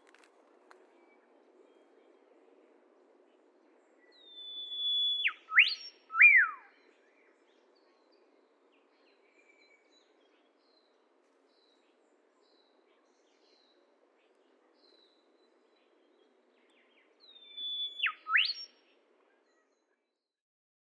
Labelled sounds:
Olive Whistler (Pachycephala olivacea)
- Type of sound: song